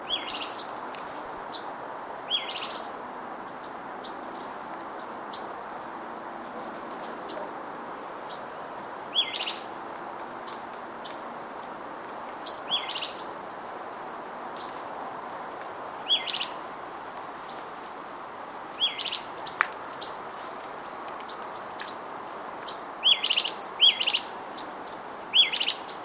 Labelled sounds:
Oak Titmouse (Baeolophus inornatus)
- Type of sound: call, song
- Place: Thompson Creek Trail, Claremont, Los Angeles County, California, United States
- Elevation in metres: 460
- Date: 2017-02-26 17:15
- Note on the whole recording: Recorded at the boundary between a residential neighborhood and an open area with hills covered with native chaparral. Recorded at a distance of 5 - 8 meters. Here playback consisted of playing a recording of the bird I had obtained only 3 minutes earlier. Equipment: Sony PCM-M10 recorder and a Sennheiser MKE-400 microphone. Edits to the file: trimmed at both ends